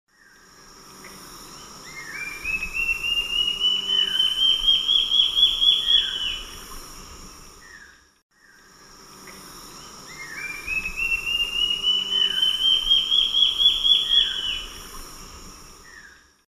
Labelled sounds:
Olivaceous Woodcreeper (Sittasomus griseicapillus)
- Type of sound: song
- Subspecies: amazonus
- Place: Sucumbíos: 'La Selva Jungle Lodge', n bank Río Napo, Ecuador
- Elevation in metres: 220